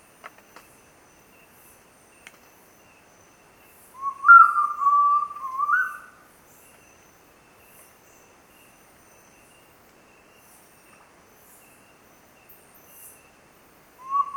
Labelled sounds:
Oriental Bay Owl (Phodilus badius)
- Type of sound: song